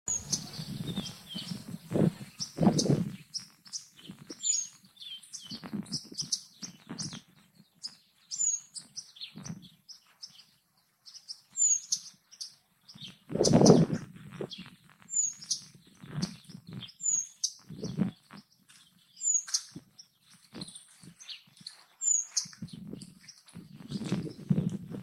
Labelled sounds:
Spotted Flycatcher (Muscicapa striata)
- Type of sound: call
- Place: Ranpuriya, Banaskantha, Gujarat, India
- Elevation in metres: 220
- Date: 2018-09-13 11:21
- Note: bird is perched on barbed wire fence we observed 3 individuals of Spotted Flycatcher at the same place-visibly fighting(for feeding area?) recording is not modified